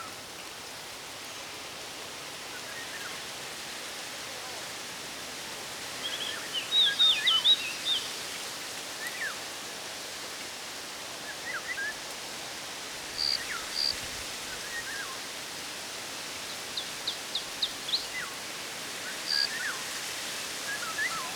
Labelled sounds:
Eurasian Golden Oriole (Oriolus oriolus)
- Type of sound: song
- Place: Cachopo, Tavira, Faro, Portugal
- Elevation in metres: 150
- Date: 2019-04-22 16:20